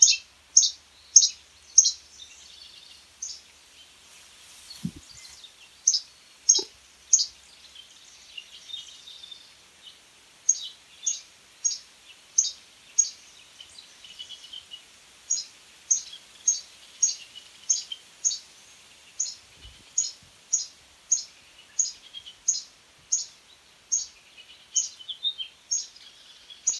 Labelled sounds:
Least Flycatcher (Empidonax minimus)
- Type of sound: song
- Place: Wadsworth, Washoe County, Nevada, United States
- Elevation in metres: 1200
- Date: 2019-06-27 07:30